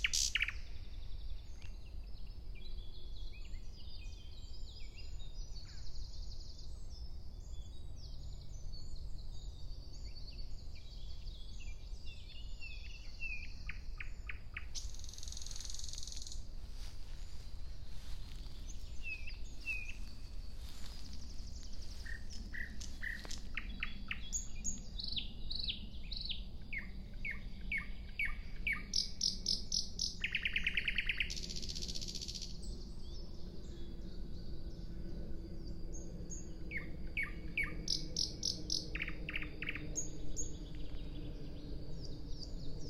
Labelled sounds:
Thrush Nightingale (Luscinia luscinia)
- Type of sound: song